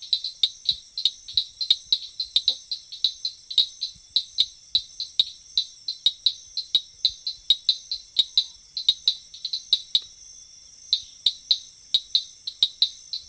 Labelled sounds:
Hyperolius baumanni